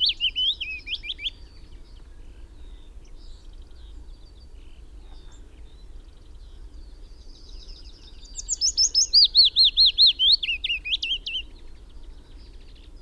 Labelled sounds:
Willow Warbler (Phylloscopus trochilus)
- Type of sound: song